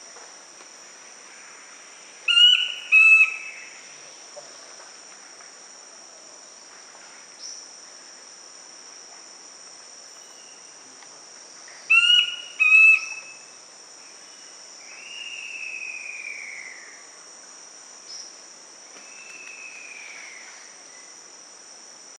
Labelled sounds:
Blue-black Kingfisher (Todiramphus nigrocyaneus)
- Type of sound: song